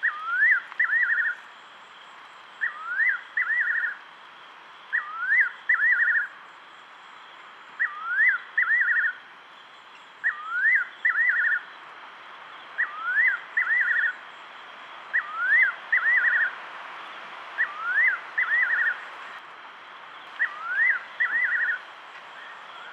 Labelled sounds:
Fiery-necked Nightjar (Caprimulgus pectoralis)
- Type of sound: song